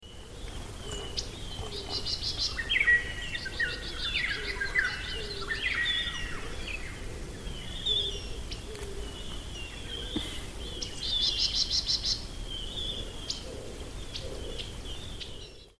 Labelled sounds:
White-backed Black Tit (Melaniparus leuconotus)
- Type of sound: Call
- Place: Menagesha National Forest, Ethiopia
- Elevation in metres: 2600
- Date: 2010-12-18 8:40